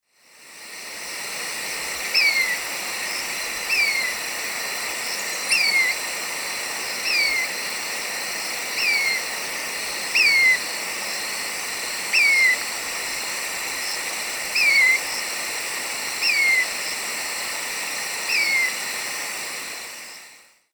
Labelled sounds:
Maranon Spinetail (Synallaxis maranonica)
- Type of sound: call
- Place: Zamora-Chinchipe: Río Mayo, Ecuador
- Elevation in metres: 700